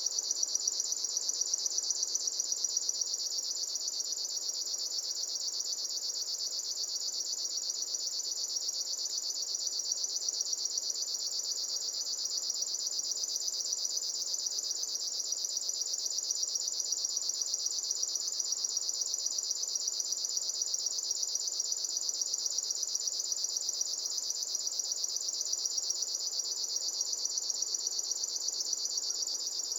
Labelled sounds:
River Warbler (Locustella fluviatilis)
- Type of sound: song